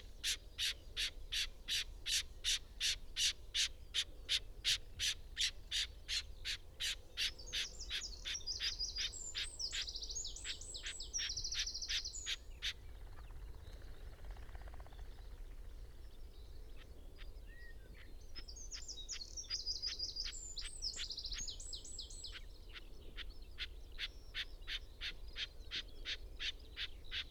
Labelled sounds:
Red-legged Partridge (Alectoris rufa)
- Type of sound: call